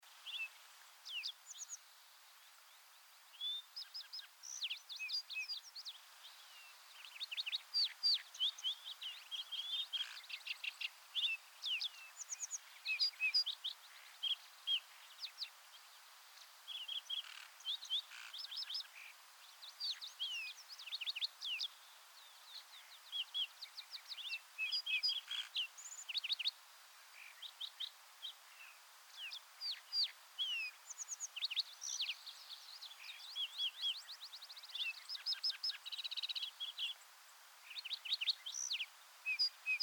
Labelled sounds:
Lark Sparrow (Chondestes grammacus)
- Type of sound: call, song
- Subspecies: strigatus
- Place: Santa Ana River Valley, San Bernardino Mountains, United States
- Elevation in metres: 1800
- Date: 2001-06-03 07:30
- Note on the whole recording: Individual No 2, 2nd recording of it; singing an unstructured long song for stretches, then calls